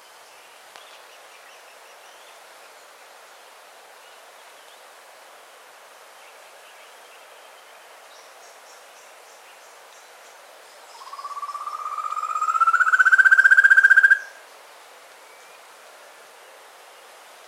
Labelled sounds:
Rufous-tailed Antthrush (Chamaeza ruficauda)
- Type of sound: song